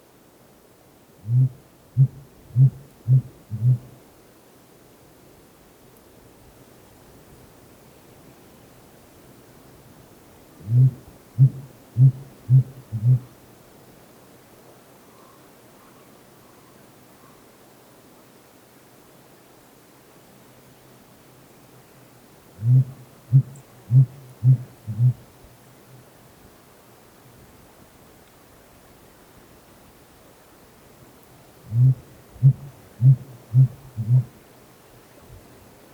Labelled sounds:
Sooty Grouse (Dendragapus fuliginosus)
- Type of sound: boom
- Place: FS9712 near Liberty, WA, United States
- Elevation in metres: 1200
- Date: 2020-04-30 19:46